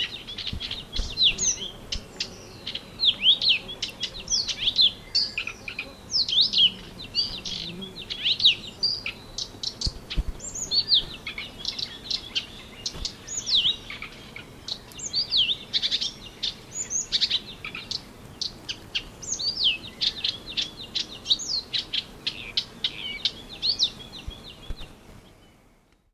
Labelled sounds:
Blyth's Reed Warbler (Acrocephalus dumetorum)
- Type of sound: song